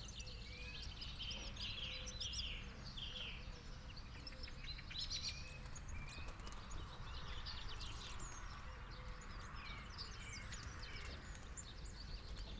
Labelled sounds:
Eurasian Tree Sparrow (Passer montanus)
- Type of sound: call